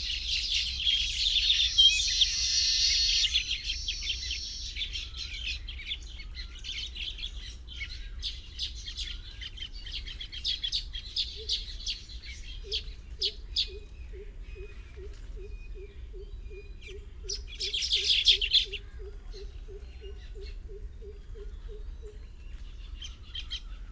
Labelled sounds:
Baya Weaver (Ploceus philippinus)
- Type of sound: call